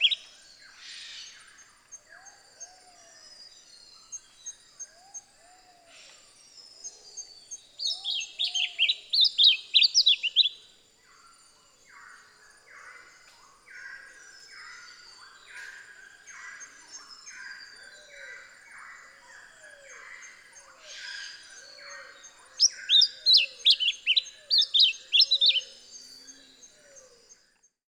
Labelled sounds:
Golden-bellied Flyrobin (Microeca hemixantha)
- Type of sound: song